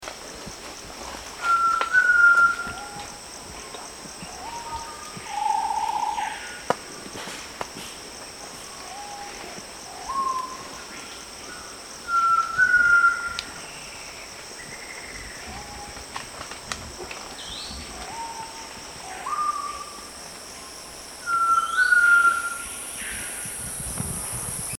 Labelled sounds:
Elusive Antpitta (Grallaria eludens)
- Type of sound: song
- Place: Rio Chandless - Parque Estadual Chandless, Manoel Urbano - Acre, Brazil
- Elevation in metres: 180
- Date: 2019-05-07 07:00